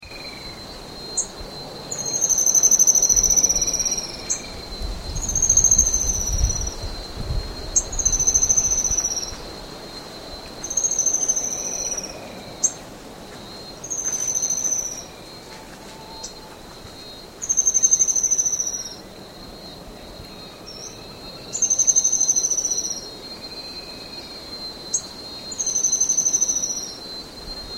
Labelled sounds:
Ochraceous Piculet (Picumnus limae)
- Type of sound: song
- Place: Araripe National Forest, Crato, Ceará State, Brazil
- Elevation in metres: 900
- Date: 2012-01-26 08:00